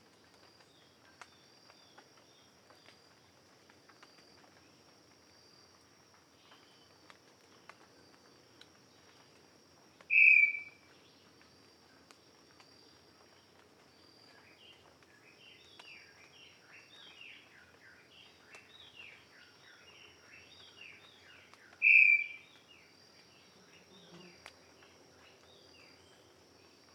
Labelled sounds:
Brown Tinamou (Crypturellus obsoletus)
- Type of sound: call